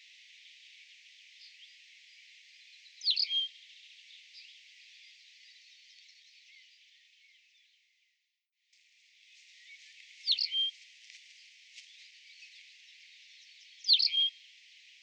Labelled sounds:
Tawny Pipit (Anthus campestris)
- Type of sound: song